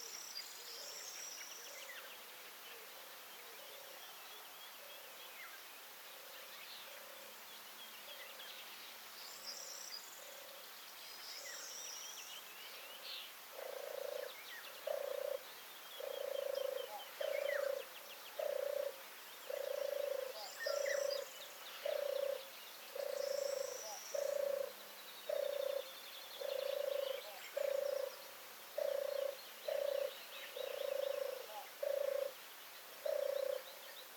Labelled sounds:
European Turtle Dove (Streptopelia turtur)
- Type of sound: song